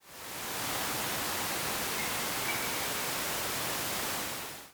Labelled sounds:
Tawny Owl (Strix aluco)
- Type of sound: call, nocturnal flight call
- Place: Santa Maria, Mato Santo Espírito(near Tavira), Tavira, Faro, Portugal
- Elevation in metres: 30
- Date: 2019-11-08 01:53